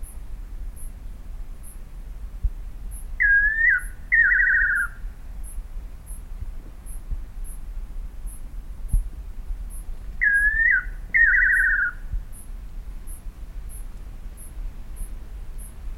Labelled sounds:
Black-shouldered Nightjar (Caprimulgus nigriscapularis)
- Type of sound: song